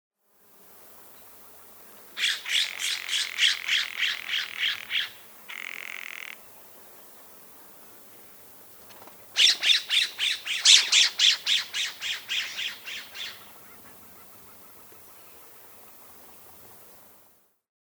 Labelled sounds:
California Scrub Jay (Aphelocoma californica)
- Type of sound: call, flight call
- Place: Rudnick Drive, Jamul, San Diego County, California, United States
- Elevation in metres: 700
- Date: 2022-03-18 10:46